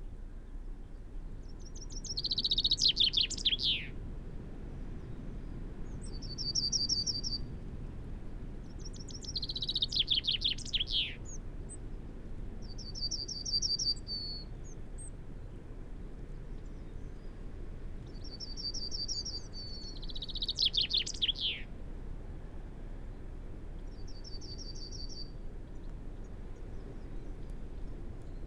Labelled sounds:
Common Chaffinch (Fringilla coelebs)
- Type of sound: song